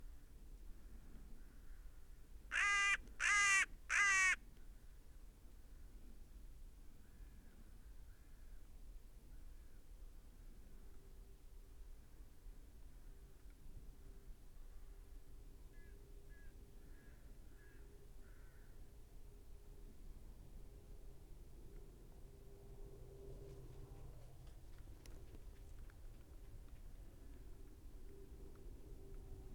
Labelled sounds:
Carrion Crow (Corvus corone)
- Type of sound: call
- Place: Ryedale District (near Helperthorpe), North Yorkshire, England, United Kingdom
- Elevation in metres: 80
- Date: 2017-02-05 07:31